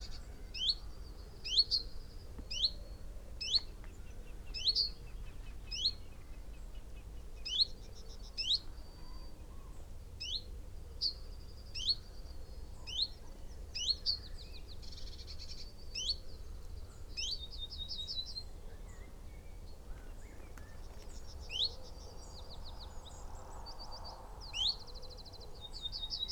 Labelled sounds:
Common Chiffchaff (Phylloscopus collybita)
- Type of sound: call, song
- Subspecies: collybita
- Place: Ryedale District (near Helperthorpe), North Yorkshire, England, United Kingdom
- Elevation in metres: 80
- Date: 2022-07-17 06:23